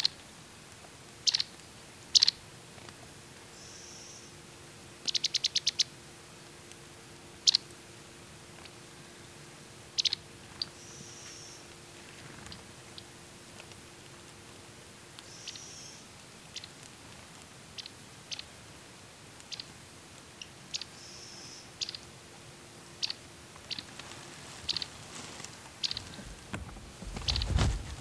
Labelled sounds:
White-throated Tyrannulet (Mecocerculus leucophrys)
- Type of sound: dawn song